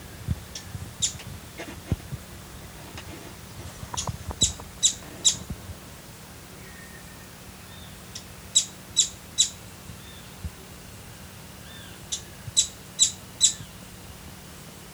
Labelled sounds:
Streak-capped Treehunter (Thripadectes virgaticeps)
- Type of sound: song